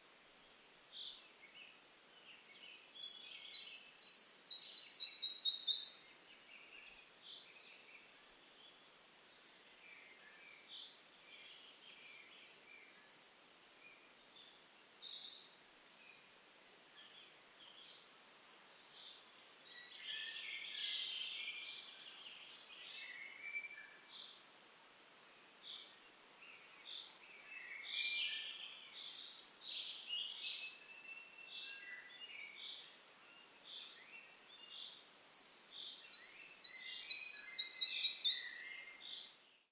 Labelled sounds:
Red-breasted Flycatcher (Ficedula parva)
- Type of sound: song